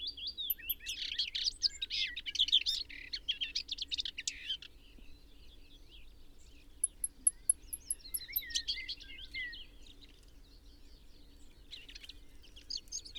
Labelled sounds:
Lesser Whitethroat (Curruca curruca)
- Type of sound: song